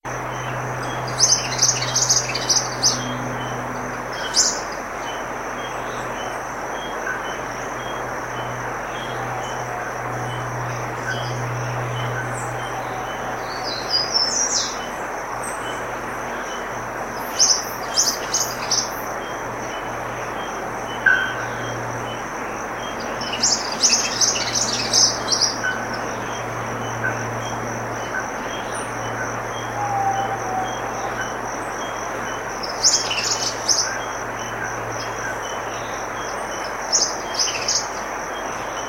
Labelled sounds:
Sao Paulo Tyrannulet (Phylloscartes paulista)
- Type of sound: song
- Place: Reserva Natural Salto Morato, Guaraqueçaba, Paraná, Brazil
- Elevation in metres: 30
- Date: 2014-01-13 09:00